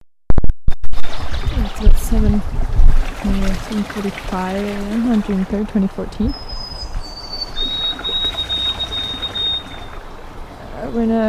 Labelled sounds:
White-throated Sparrow (Zonotrichia albicollis)
- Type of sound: song
- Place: Slave Lake, Canada
- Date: 2016-06-03 07:35